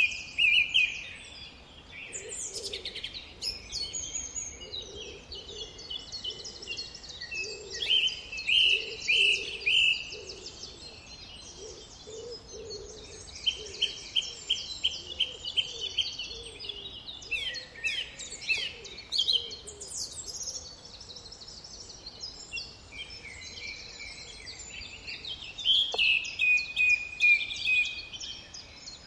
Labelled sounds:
Song Thrush (Turdus philomelos)
- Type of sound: song